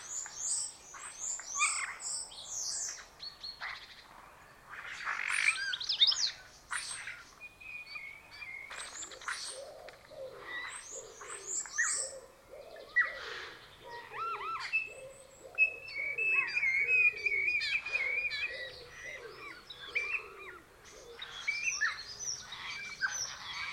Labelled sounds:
Common Starling (Sturnus vulgaris)
- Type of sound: song